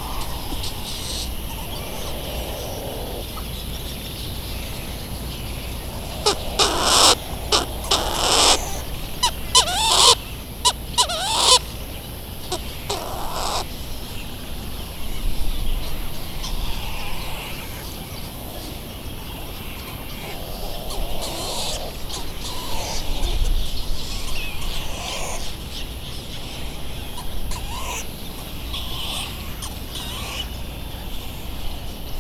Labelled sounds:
Bonin Petrel (Pterodroma hypoleuca)